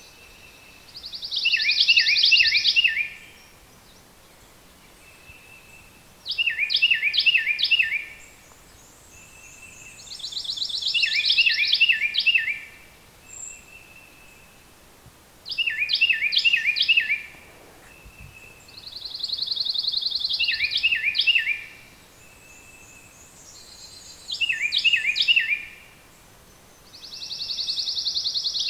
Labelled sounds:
Carolina Wren (Thryothorus ludovicianus)
- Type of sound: song